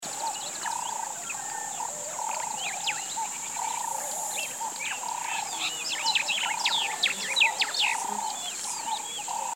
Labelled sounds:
Ring-necked Dove (Streptopelia capicola)
- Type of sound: song
- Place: Xaxaba, Ngamiland East, North-West District, Botswana
- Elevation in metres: 950
- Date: 2019-10-30 12:00
- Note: some other bird not identified